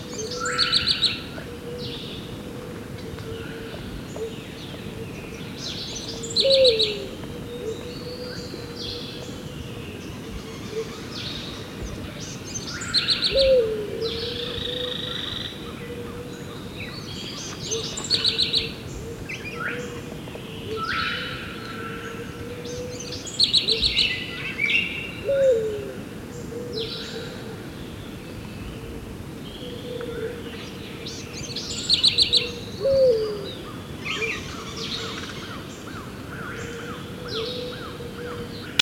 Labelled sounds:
Ochre-bellied Dove (Leptotila ochraceiventris)
- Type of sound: song